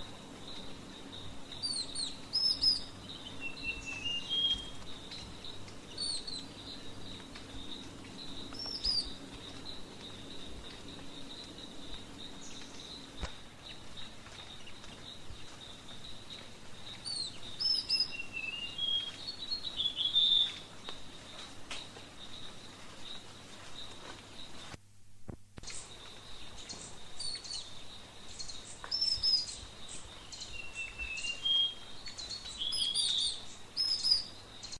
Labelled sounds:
Streak-headed Antbird (Drymophila striaticeps)
- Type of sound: call